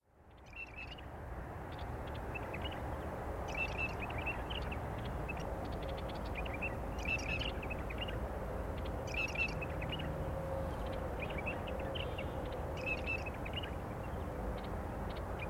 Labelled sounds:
Great Grey Shrike (Lanius excubitor)
- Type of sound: song
- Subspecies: aucheri
- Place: Al Wathba Camel Racetrack, United Arab Emirates
- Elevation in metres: 20
- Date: 2015-11-21 07:30
- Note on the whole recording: Singing bird on dead reed clump in scrubby desert. Unfortunately some traffic noise in background